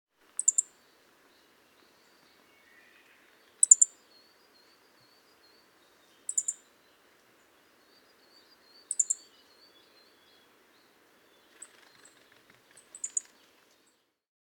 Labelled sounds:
Meadow Bunting (Emberiza cioides)
- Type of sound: call
- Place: Karuizawa forest, Nagano Prefecture, Japan
- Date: 2015-05-17 17:00